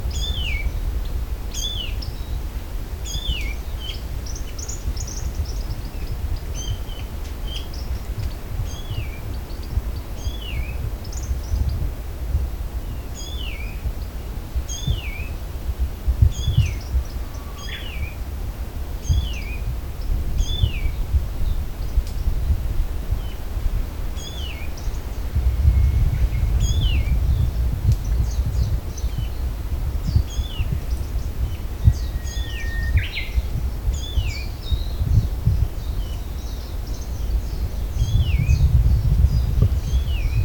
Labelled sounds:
Bonin White-eye (Apalopteron familiare)
- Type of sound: call, song
- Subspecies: hahasima
- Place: Tokyo (near Ogasawara-mura), Tōkyō-to, Japan
- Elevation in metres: 10
- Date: 2017-05-16 12:40
- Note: several birds calling/singing